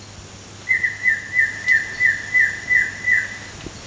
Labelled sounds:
Goeldi's Antbird (Percnostola goeldii)
- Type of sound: song
- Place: Cocha Cashu Biological Station, Manu National Park, Peru
- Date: 2001-08-17
- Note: 1 burst of 9-note sequence. Habitat: Evergreen lowland forest, Flood plain forest. Ref: CC3A20